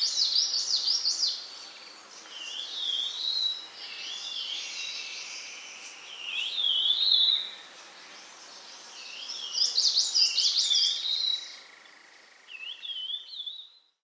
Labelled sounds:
Bar-throated Minla (Actinodura strigula)
- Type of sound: song